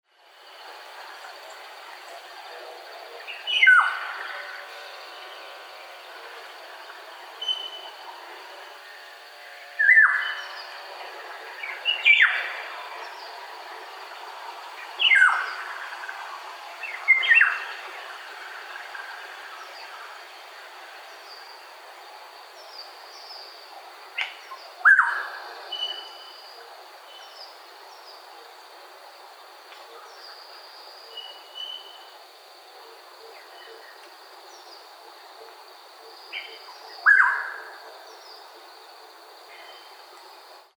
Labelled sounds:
Green-headed Oriole (Oriolus chlorocephalus)
- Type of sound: call
- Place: Amani Mountain Reserve, Tanga, Tanzania
- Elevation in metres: 1700
- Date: 2011-11-06 07:02
- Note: One adult calling from the canopy in secondary highland forest